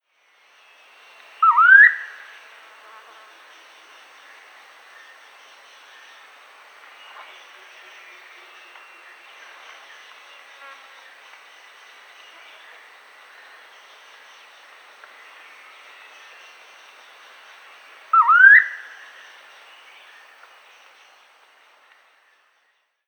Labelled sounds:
Blue-naped Pitta (Hydrornis nipalensis)
- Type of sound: song
- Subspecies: hendeei
- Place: Wat Pa Doi Pha Kham, Wiang Kaen District, Chiang Rai, Thailand
- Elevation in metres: 450
- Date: 2023-04-25 18:18